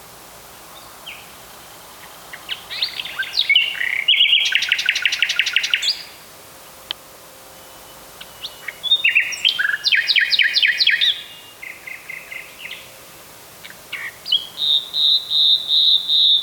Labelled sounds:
Common Nightingale (Luscinia megarhynchos)
- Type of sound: song